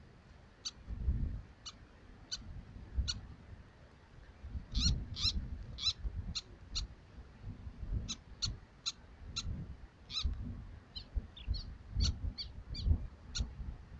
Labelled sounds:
Yellow-billed Tern (Sternula superciliaris)
- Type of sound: alarm call, call, song
- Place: Isla Don Juan o de Hornos, Colón Department, Entre Rios, Argentina
- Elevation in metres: 0
- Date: 2019-09-30 06:30